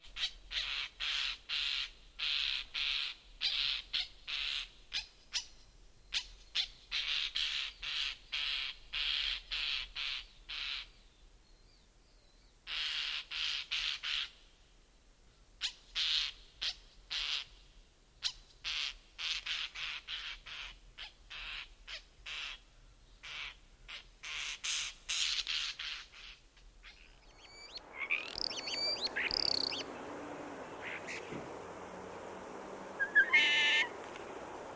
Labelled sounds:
Common Starling (Sturnus vulgaris)
- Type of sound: call, imitation, mimicry/imitation
- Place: Cariboo H (near Mahood Falls), Cariboo, British Columbia, Canada
- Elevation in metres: 750
- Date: 1982-06-19 07:00